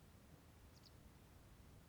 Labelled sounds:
White Wagtail (Motacilla alba)
- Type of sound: call
- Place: Gmina Rydzyna (near Dąbcze), leszczyński, wielkopolskie, Poland
- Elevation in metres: 90
- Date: 2019-08-19 06:37
- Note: Recording at small water reservoir (40 ha) close to small city. Recorder Zoom H1N